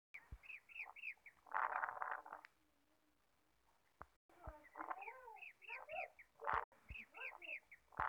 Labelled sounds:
Blue-cheeked Bee-eater (Merops persicus)
- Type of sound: call
- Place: Tarakea, Rombo, Kilimanjaro Region, Tanzania
- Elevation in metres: 1600
- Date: 2018-11-10